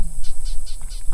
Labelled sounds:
Bell's Vireo (Vireo bellii)
- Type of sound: call
- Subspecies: bellii
- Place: 4 (near Mansfield), Red River Parish, Louisiana. RRNWR, Cemetery general area, United States
- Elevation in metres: 50
- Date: 2013-08-03 09:44
- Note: Very short, last cut- after XC215887